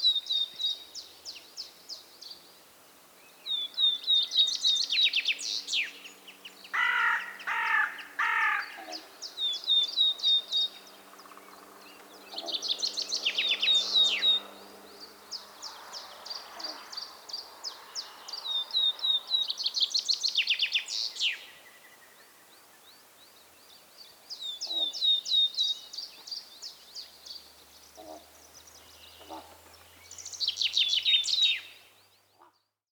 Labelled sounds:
Caspian Tit (Poecile hyrcanus)
- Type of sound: song